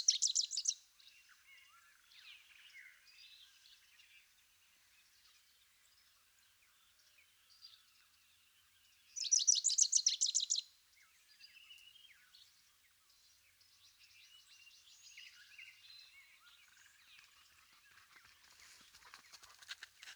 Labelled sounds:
Rufous-crowned Sparrow (Aimophila ruficeps)
- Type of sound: song